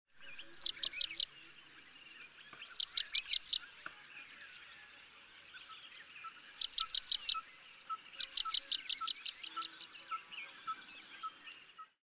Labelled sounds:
African Pipit (Anthus cinnamomeus)
- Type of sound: song
- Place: Kawambwa area, Luapula province, Zambia
- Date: 2016-09-17 07:00